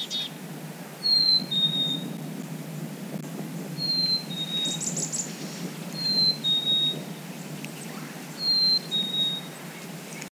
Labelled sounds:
Black-capped Chickadee (Poecile atricapillus)
- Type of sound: song